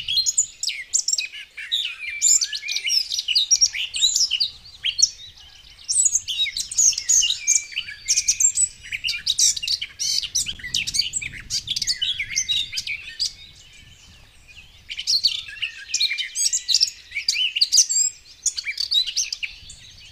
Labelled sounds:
Eurasian Blackcap (Sylvia atricapilla)
- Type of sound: song